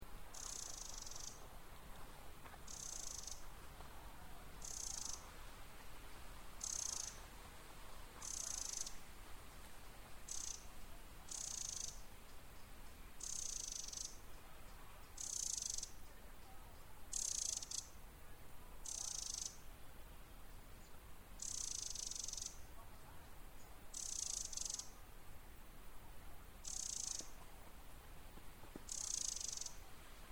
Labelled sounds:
Eurasian Wren (Troglodytes troglodytes)
- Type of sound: call
- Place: Kijfhoek, Meijendel, Zuid-Holland, Netherlands
- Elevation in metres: 0
- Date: 2009-07-08 17:30
- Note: in the top of a bush inside dune oak forest. same indiv as the other recording from this location